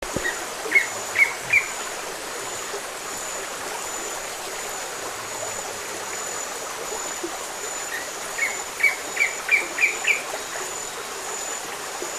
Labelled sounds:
Black Antbird (Cercomacroides serva)
- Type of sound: song
- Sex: male
- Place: Nuevo Mundo, Resguardo Indígena Jardín de la Sierra, Orito, Putumayo, Colombia
- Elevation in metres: 900
- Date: 2016-07-26 12:00
- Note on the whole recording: Male singing low (less than 1 meter off the ground) in dense vegetation by a small stream